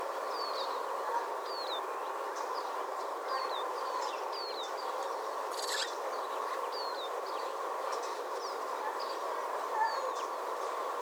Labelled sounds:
Eurasian Siskin (Spinus spinus)
- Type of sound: flight call
- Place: Lunel, Hérault, Occitanie, France
- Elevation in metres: 10
- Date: 2020-11-09 08:14